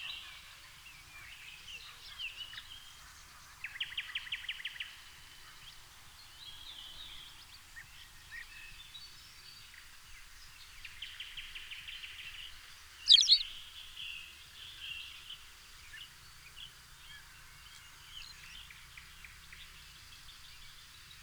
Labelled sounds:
Tawny Pipit (Anthus campestris)
- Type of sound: song